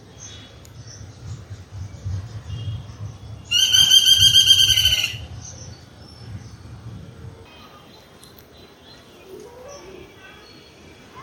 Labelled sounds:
Rufous Woodpecker (Micropternus brachyurus)
- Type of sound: call
- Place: Dankuni, Hooghly, West Bengal, India
- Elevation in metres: 10
- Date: 2021-05-06 17:30